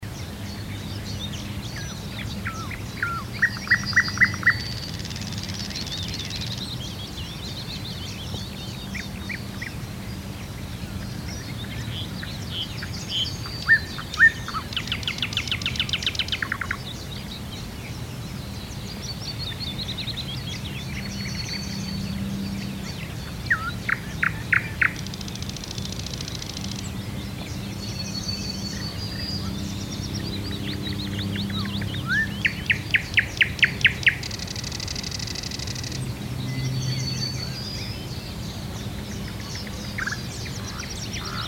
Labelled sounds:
Thrush Nightingale (Luscinia luscinia)
- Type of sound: song
- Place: Porsemosen, Denmark
- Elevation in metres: 10
- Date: 2020-05-21 07:31